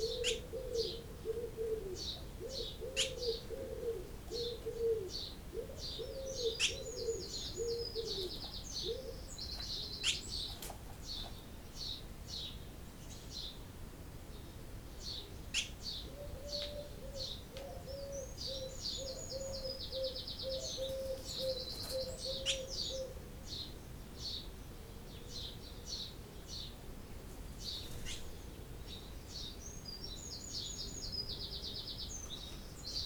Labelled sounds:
Barn Swallow (Hirundo rustica)
- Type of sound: call